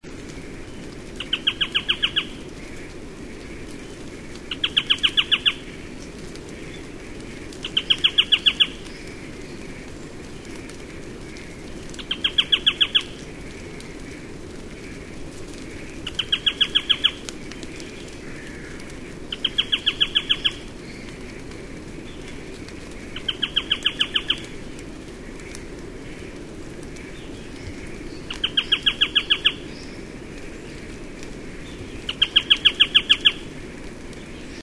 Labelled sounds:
Ochre-flanked Tapaculo (Eugralla paradoxa)
- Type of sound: song
- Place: Parque Alerce Andino, Chile
- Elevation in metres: 130
- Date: 2006-02-04
- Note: excited song after playback